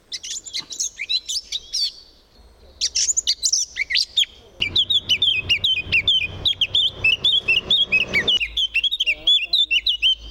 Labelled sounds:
Eurasian Blackcap (Sylvia atricapilla)
- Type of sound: song
- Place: Costa del Sol (near Benahavís), Málaga, Andalucía, Spain
- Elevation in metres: 550
- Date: 2018-04-15 10:50